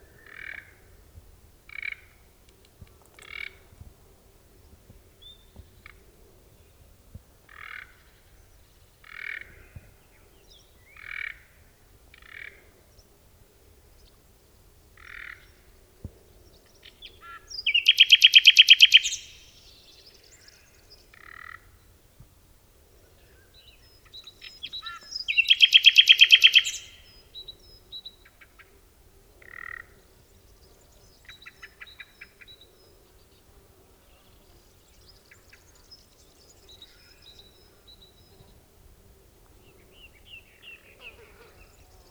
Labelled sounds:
Common Nightingale (Luscinia megarhynchos)
- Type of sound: call, song
- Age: adult
- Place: Priorat (near El Molar), Tarragona, Catalunya, Spain
- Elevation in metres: 340
- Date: 2023-05-02 10:00